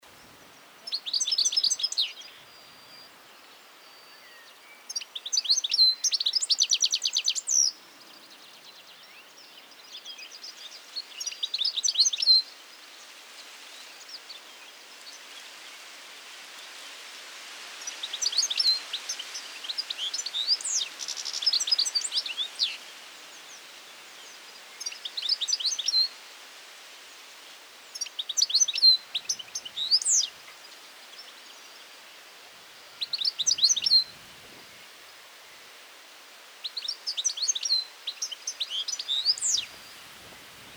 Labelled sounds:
European Goldfinch (Carduelis carduelis)
- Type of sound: song
- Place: Fallow land along "Niederneuendorfer Kanal", Germany
- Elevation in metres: 30
- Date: 2020-06-26 12:01
- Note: Bird singing on top of dead elder